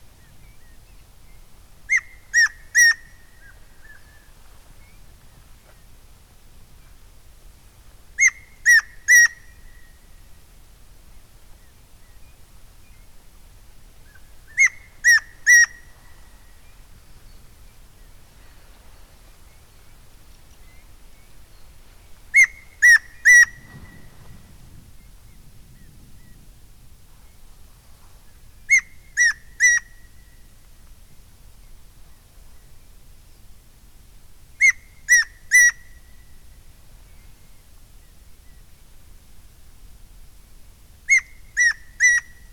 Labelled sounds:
Tawny Antpitta (Grallaria quitensis)
- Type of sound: song
- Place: Papallacta pass, Pichincha, Ecuador
- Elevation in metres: 3000
- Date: 2006-02-12 09:00
- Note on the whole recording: ID certainty 100%. (Archiv. tape 191 side A track 11 seq. A)